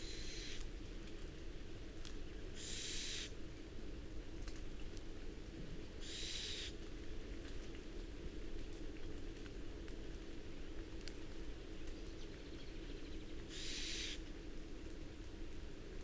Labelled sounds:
Little Owl (Athene noctua)
- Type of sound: call